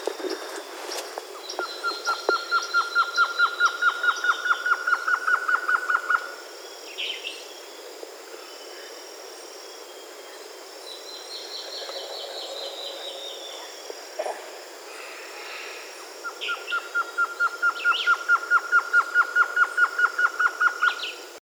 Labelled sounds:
Blue-crowned Trogon (Trogon curucui)
- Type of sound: song